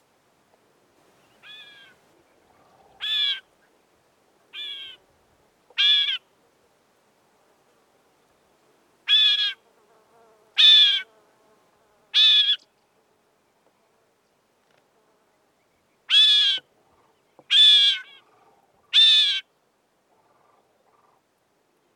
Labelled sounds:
Cape Longclaw (Macronyx capensis)
- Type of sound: call, song
- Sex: female, male
- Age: adult
- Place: Makana Local Municipality, Western District, Eastern Cape, South Africa
- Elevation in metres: 700
- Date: 2021-04-03 10:00
- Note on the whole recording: Two birds calling from a wire fence on the roadside in short grassland. One bird was doing the typical cat-like meeuw call and the other was doing a song which is often part of a duet between a pair. Recorded in late summer